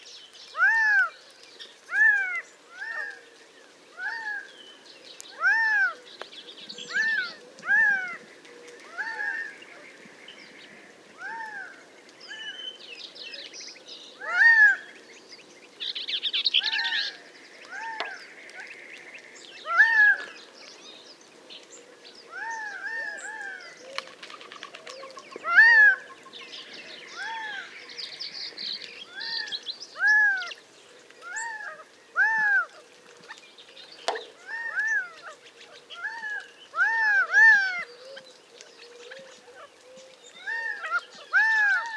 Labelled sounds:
Gambel's Quail (Callipepla gambelii)